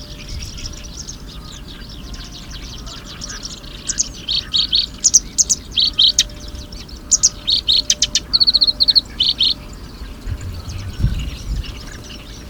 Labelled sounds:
Black-browed Reed Warbler (Acrocephalus bistrigiceps)
- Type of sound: song